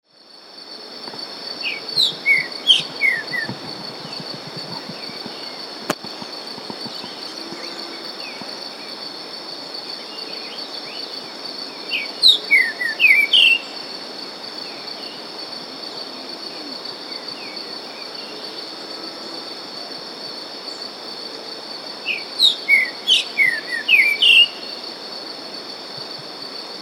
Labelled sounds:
Streaked Saltator (Saltator striatipectus)
- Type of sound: song
- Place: Palanda, Zamora Chinchipe, Ecuador
- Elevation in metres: 1300
- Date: 2016-10-11 07:00